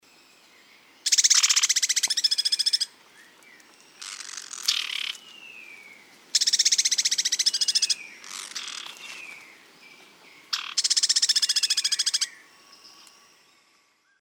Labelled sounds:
Ochre-rumped Antbird (Drymophila ochropyga)
- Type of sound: Call
- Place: Boa Nova, BA - wet forest, Brazil
- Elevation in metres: 825
- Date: 2001-11-07 06:20